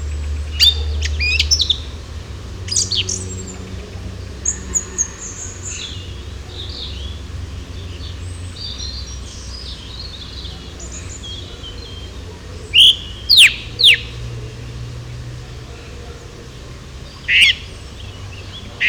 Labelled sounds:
Song Thrush (Turdus philomelos)
- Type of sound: song